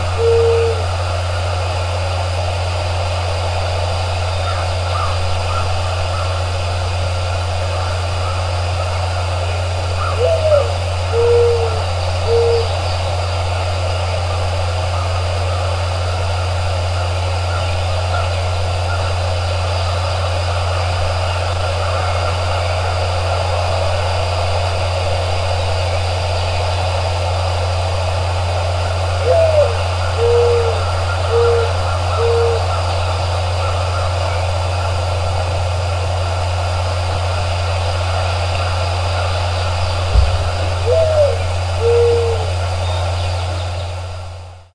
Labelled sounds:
Mourning Dove (Zenaida macroura)
- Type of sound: song